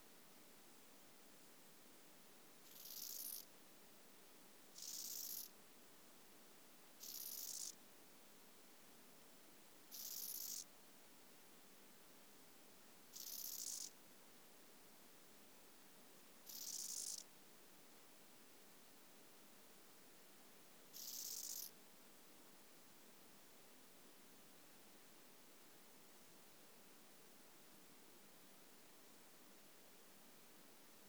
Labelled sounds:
Eisentraut's Bow-winged Grasshopper (Chorthippus eisentrauti)
- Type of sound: calling song